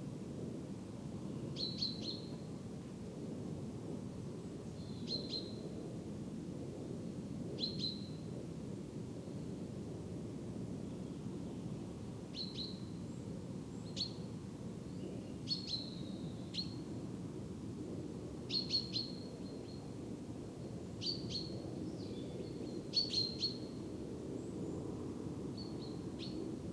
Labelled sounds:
Common Chaffinch (Fringilla coelebs)
- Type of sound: call